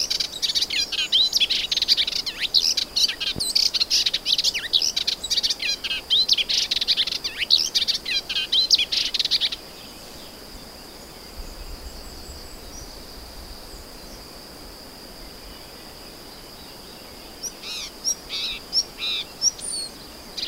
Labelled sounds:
Melodious Warbler (Hippolais polyglotta)
- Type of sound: song